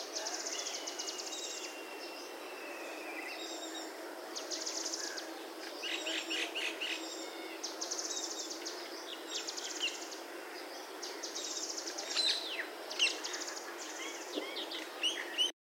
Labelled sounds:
Grey-headed Canary-flycatcher (Culicicapa ceylonensis)
- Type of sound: call
- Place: Delhi, India
- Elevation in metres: 220
- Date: 2019-10-31 09:30
- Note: BIRD NOT SEEN ONLY FILTERING AND GAIN DONE